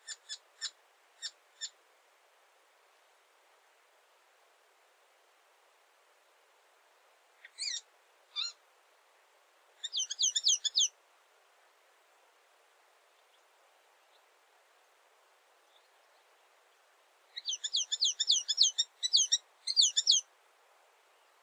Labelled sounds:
Icterine Warbler (Hippolais icterina)
- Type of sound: song